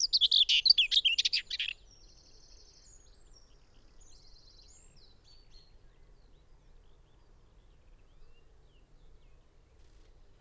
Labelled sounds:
Common Whitethroat (Curruca communis)
- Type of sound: song